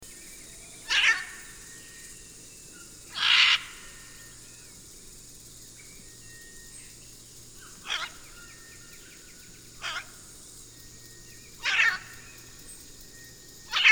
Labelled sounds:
Scarlet Macaw (Ara macao)
- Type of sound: call
- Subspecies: macao
- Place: Yasuní Research Station, Parque Nacional Yasuní, Orellana, Ecuador
- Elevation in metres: 250
- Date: 2011-01-13 07:50
- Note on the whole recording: two call types from a distant perched bird; recorded from the canopy tower